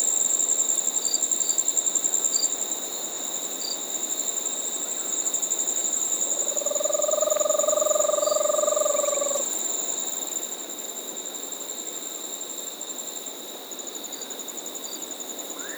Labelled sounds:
Eastern Screech Owl (Megascops asio)
- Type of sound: song